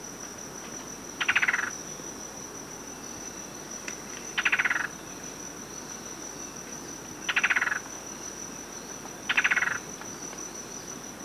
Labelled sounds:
Slaty Spinetail (Synallaxis brachyura)
- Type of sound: song